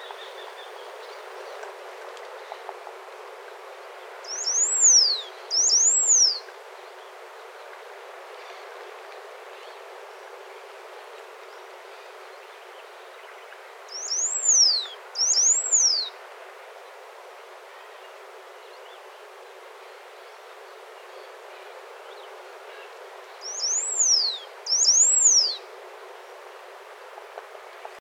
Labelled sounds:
Blue Finch (Porphyrospiza caerulescens)
- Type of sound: song